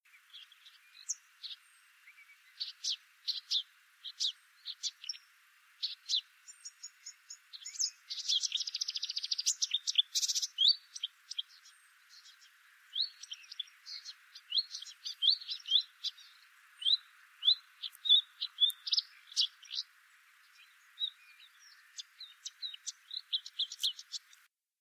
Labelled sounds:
Marsh Warbler (Acrocephalus palustris)
- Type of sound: song
- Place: Amsterdam, Amsterdam, Noord-Holland, Netherlands
- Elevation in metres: 0
- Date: 2013-05-17 13:00